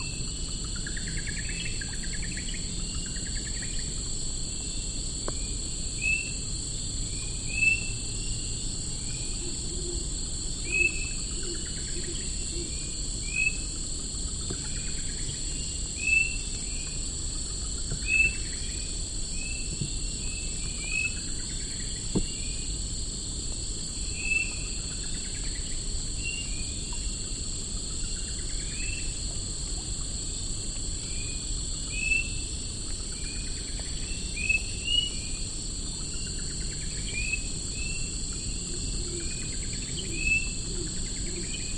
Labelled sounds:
Buff-collared Nightjar (Antrostomus ridgwayi)
- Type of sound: song
- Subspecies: ridgwayi
- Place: Presa de los carros, Chietla, Puebla, Mexico
- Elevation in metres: 1100
- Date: 2016-08-10 06:30
- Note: WILDTRONICS MONO AMPLIFIED DR05